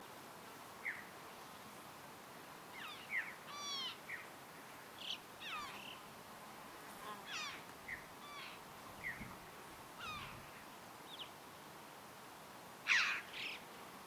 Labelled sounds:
Alpine Chough (Pyrrhocorax graculus)
- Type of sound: call, flight call
- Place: Lées-Athas, Pyrénées-Atlantiques, Nouvelle-Aquitaine, France
- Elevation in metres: 1500
- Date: 2020-07-25 13:00
- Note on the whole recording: Peaks, cliffs and alpine grasslands